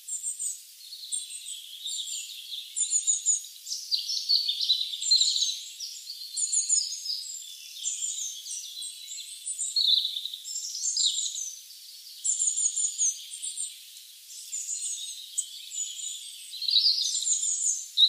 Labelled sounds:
Coal Tit (Periparus ater)
- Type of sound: call